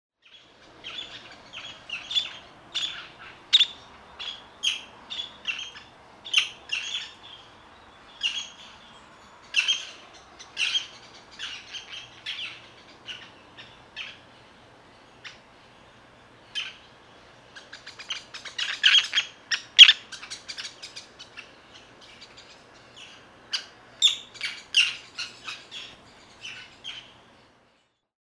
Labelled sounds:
Roseate Tern (Sterna dougallii)
- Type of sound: flight call
- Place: Marathon, Monroe, Florida, United States
- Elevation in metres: 0
- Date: 2014-05-25 07:34